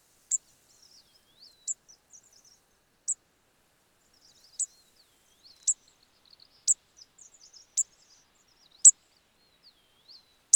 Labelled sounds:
Grey-sided Bush Warbler (Cettia brunnifrons)
- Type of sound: call